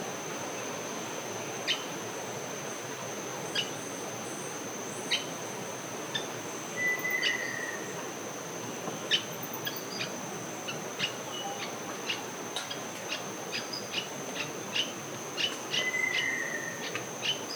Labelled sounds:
Ochre-bellied Flycatcher (Mionectes oleagineus)
- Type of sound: call